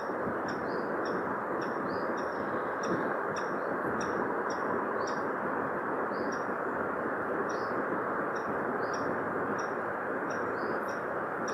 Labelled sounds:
Grey-headed Woodpecker (Picus canus)